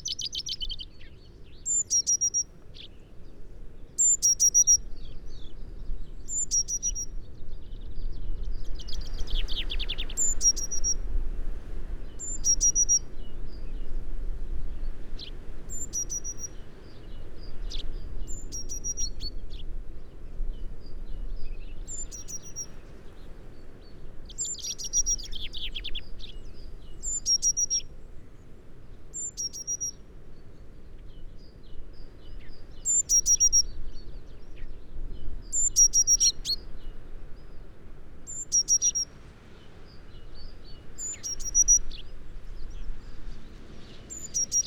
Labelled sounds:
Eurasian Blue Tit (Cyanistes caeruleus)
- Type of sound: call